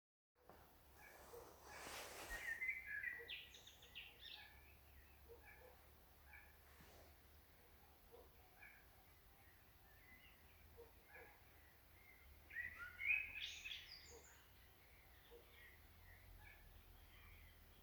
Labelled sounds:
Little Crake (Zapornia parva)
- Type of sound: song
- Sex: male
- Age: adult
- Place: Uppsala, Uppsala län, Sweden
- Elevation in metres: 10
- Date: 2020-05-29 22:00